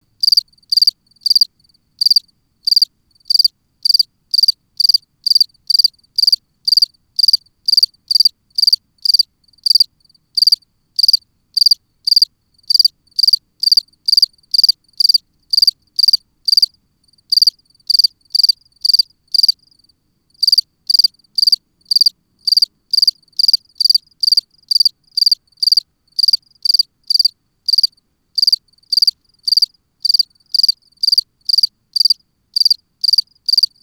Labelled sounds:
Field Cricket (Gryllus campestris)
- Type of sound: calling song
- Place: De Stulp, Netherlands
- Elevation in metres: 10
- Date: 1993-05-25